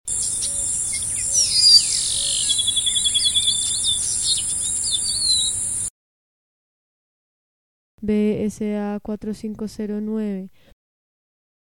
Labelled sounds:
Yellow-hooded Blackbird (Chrysomus icterocephalus)
- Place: Hacienda Cardonal, Colombia
- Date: 1996-04-05